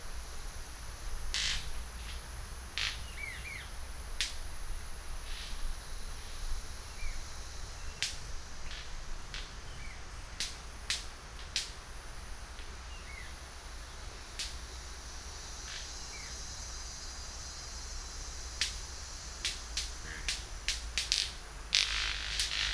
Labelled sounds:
Golden-collared Manakin (Manacus vitellinus)
- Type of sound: song, wing-snaps
- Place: San Francisco Nature Reserve, Torti, Panama
- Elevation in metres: 320
- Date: 2017-06-06 10:51